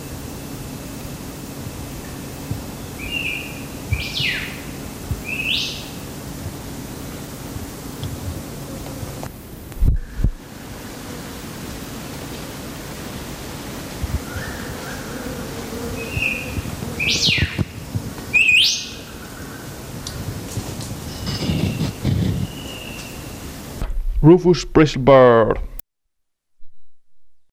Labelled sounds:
Black-faced Monarch (Monarcha melanopsis)
- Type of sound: song